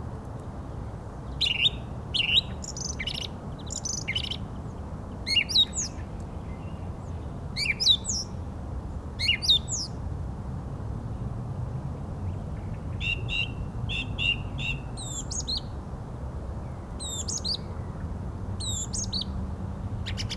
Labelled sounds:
Song Thrush (Turdus philomelos)
- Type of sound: song